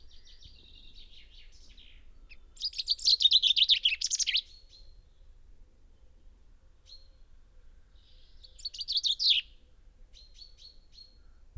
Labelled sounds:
Common Chaffinch (Fringilla coelebs)
- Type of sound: song
- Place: Ryedale District (near West Lutton), North Yorkshire, England, United Kingdom
- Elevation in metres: 100
- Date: 2015-02-15 07:41